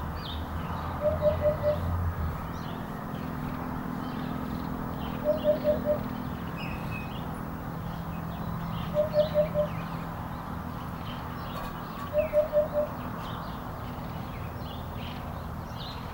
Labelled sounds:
African Hoopoe (Upupa africana)
- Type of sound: call